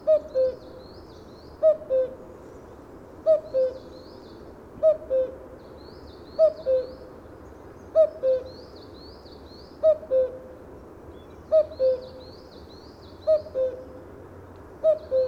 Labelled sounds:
Common Cuckoo (Cuculus canorus)
- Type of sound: song